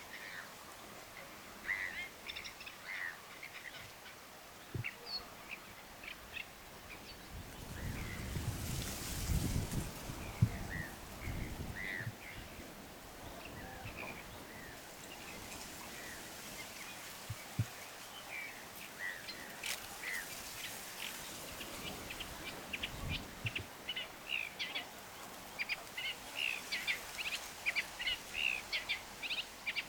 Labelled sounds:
Eurasian Reed Warbler (Acrocephalus scirpaceus)
- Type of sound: song